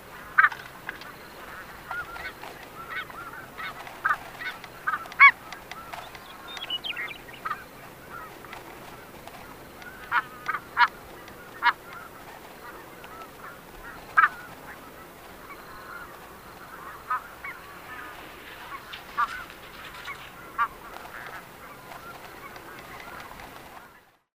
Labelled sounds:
Ross's Goose (Anser rossii)
- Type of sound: call